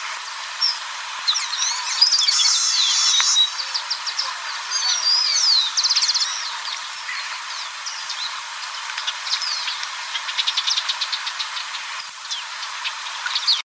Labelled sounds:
Yellow-winged Blackbird (Agelasticus thilius)
- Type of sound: song